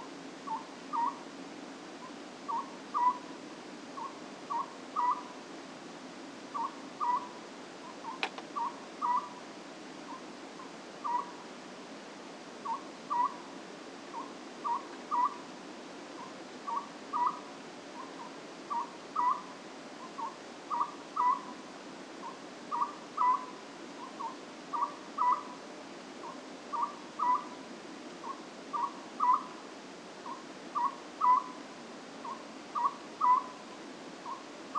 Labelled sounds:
Oriental Scops Owl (Otus sunia)